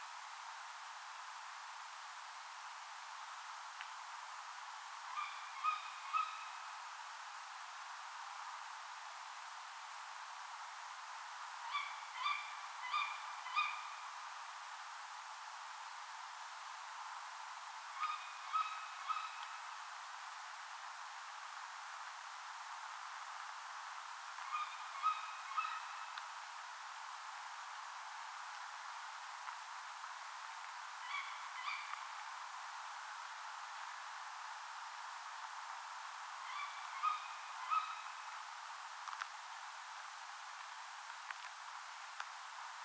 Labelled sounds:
Tawny Owl (Strix aluco)
- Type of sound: call